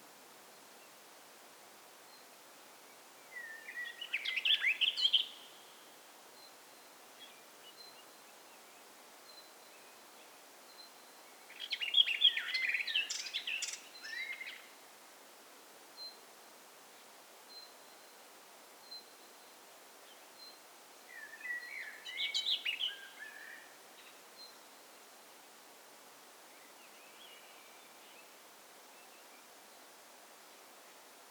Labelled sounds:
Hume's Whitethroat (Curruca althaea)
- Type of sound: song